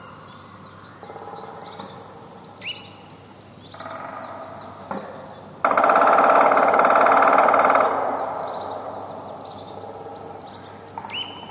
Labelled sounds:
Black Woodpecker (Dryocopus martius)
- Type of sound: drumming